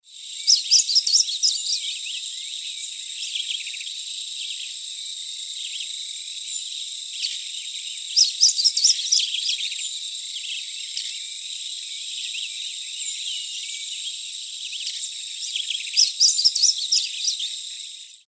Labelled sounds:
Blackish-blue Seedeater (Amaurospiza moesta)
- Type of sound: song
- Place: Sudameris, Itapua, Paraguay
- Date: 2001-11-12